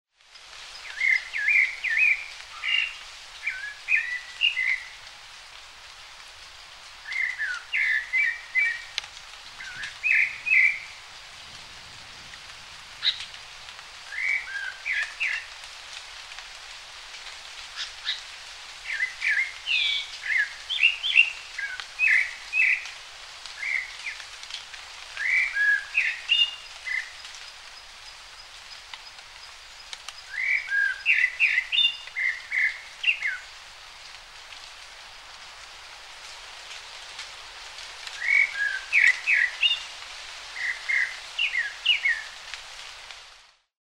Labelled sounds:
Pale-breasted Thrush (Turdus leucomelas)
- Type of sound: song
- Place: Chapada de Araripe, Ceará, Brazil
- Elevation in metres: 950
- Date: 2004-01-29 06:30